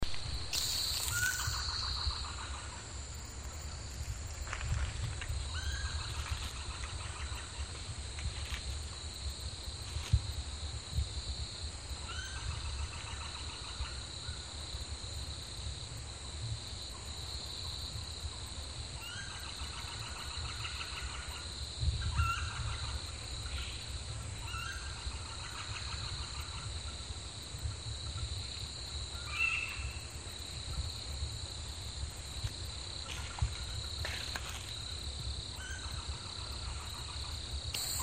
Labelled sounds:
Rufous-headed Woodpecker (Celeus spectabilis)
- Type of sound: song
- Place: Sachavacayoc Lodge, Tambopata, Peru
- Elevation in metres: 270
- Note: Same male as previous cut